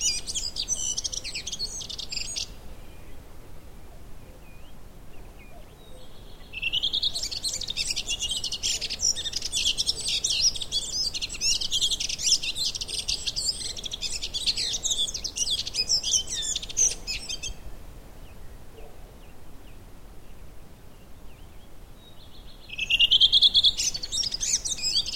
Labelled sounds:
Redwing (Turdus iliacus)
- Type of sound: song